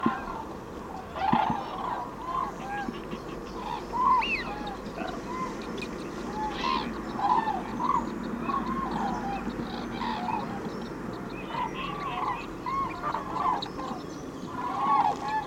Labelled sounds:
Common Crane (Grus grus)
- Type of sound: call
- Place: Arrondissement de Dax (near Saint-Martin-de-Seignanx), Landes, Nouvelle-Aquitaine, France
- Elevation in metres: 0
- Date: 2022-02-12 17:00